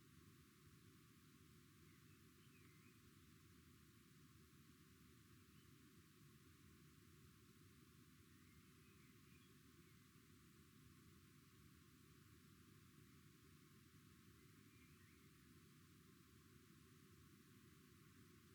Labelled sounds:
Common Blackbird (Turdus merula)
- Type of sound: dawn song